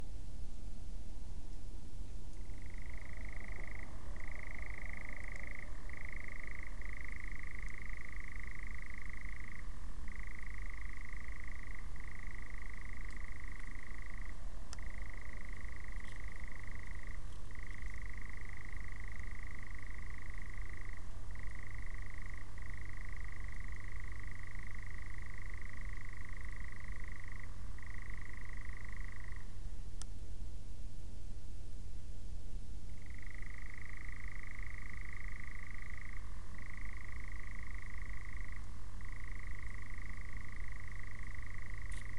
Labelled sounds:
European Nightjar (Caprimulgus europaeus)
- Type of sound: song
- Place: Bishops Wood, near Chipnall, Shropshire/Staffordshire, England, United Kingdom
- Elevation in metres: 140
- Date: 2020-05-21 03:00